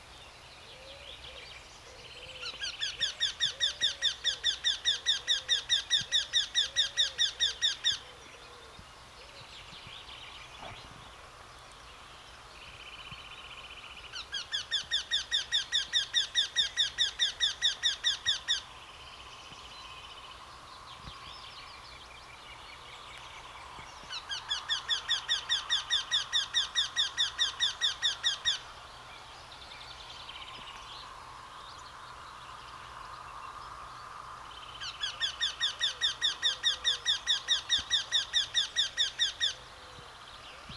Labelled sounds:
Eurasian Wryneck (Jynx torquilla)
- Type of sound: song
- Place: Deelen, Ede, Gelderland, Netherlands
- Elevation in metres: 80
- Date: 2021-05-01 07:30